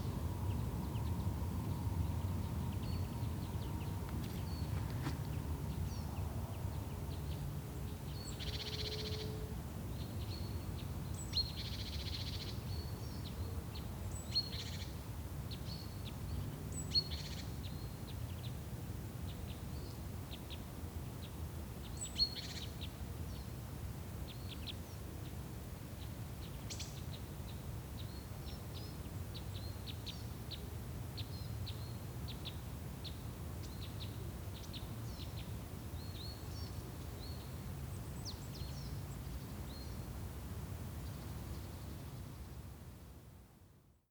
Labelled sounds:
Red Crossbill (Loxia curvirostra)
- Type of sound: flight call
- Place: Naturpark Stromberg-Heuchelberg, Baden-Württemberg, Germany
- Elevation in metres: 280
- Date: 2016-02-05
- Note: Type D